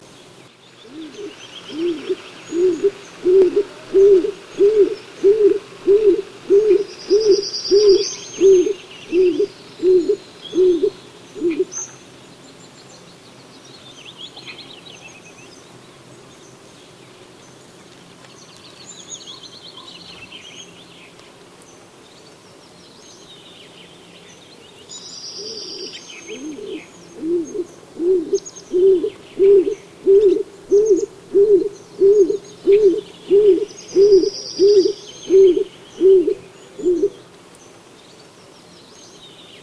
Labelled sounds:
Stock Dove (Columba oenas)
- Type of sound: song
- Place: Appuljärvi, Vehmaa, Vakka-Suomi, Finland
- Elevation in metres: 30
- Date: 2010-07-15 07:00